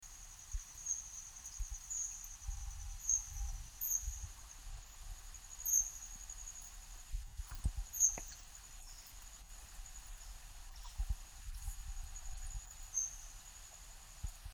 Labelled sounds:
Oriental Dwarf Kingfisher (Ceyx erithaca)
- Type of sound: call
- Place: Bondla Wildlife Sanctuary, North Goa, Goa, India
- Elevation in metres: 320
- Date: 2015-06-14 09:30